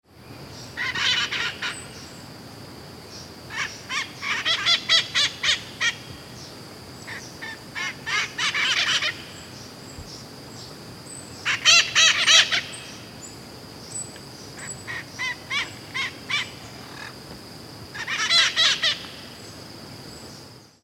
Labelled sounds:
Mitred Parakeet (Psittacara mitratus)
- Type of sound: call
- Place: Jujuy: PN Calilegua, Argentina
- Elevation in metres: 1500
- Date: 2000-02-01 18:05
- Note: Tape ref. (B 35-40)